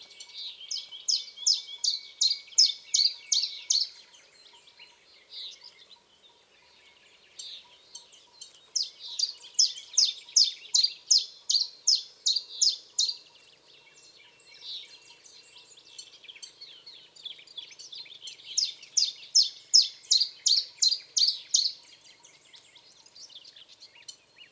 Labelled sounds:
Common Chiffchaff (Phylloscopus collybita)
- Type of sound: song